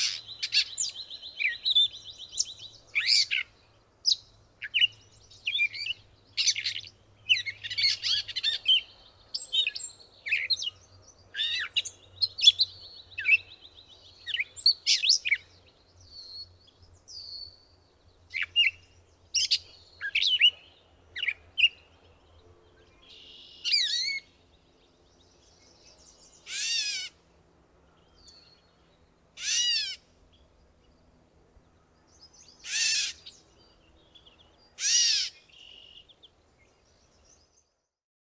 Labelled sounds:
Grey Catbird (Dumetella carolinensis)
- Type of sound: mimicry/imitation